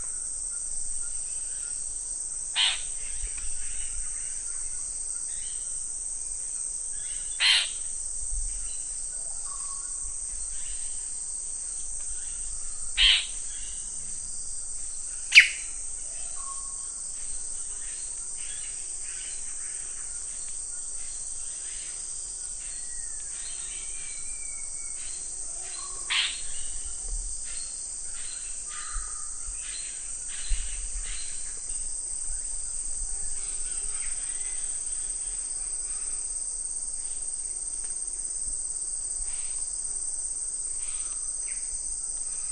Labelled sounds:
White-lined Antbird (Myrmoborus lophotes)
- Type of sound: call